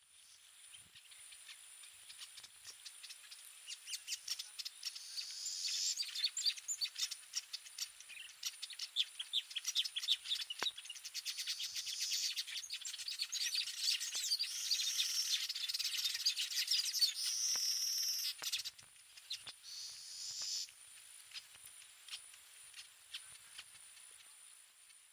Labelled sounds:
Village Weaver (Ploceus cucullatus)
- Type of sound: call, song
- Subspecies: cucullatus
- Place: Plaine du Sô, Abomey-Calavi, Benin
- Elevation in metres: 0
- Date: 2014-11-30 10:00
- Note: Several birds near nests